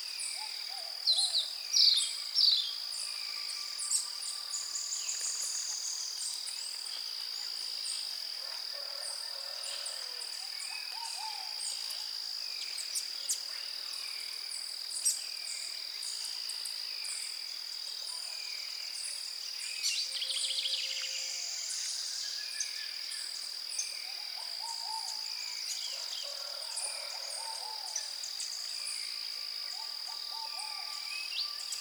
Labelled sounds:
Foothill Elaenia (Myiopagis olallai)